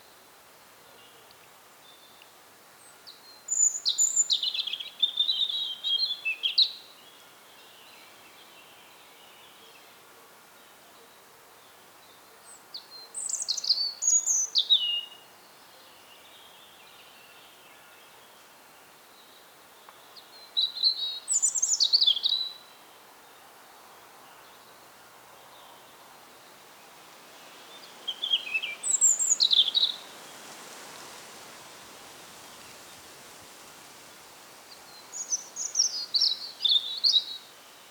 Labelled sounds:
European Robin (Erithacus rubecula)
- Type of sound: song